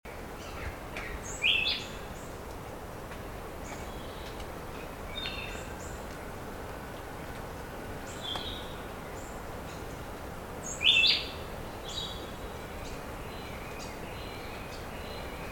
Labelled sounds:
Grey-breasted Wood Wren (Henicorhina leucophrys)
- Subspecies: leucophrys